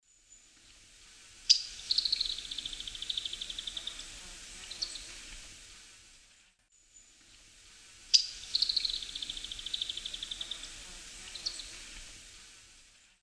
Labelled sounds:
Streaked Tuftedcheek (Pseudocolaptes boissonneautii)
- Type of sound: song
- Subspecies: boissonneautii
- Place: Esmeraldas: Cayapachupa, Cordillera de Toisán, Cotacachi-Cayapas Ecological Reserve, Ecuador
- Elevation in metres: 3200